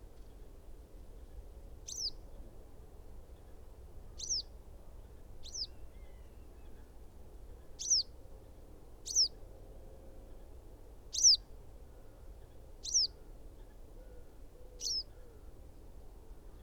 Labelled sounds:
Western Yellow Wagtail (Motacilla flava)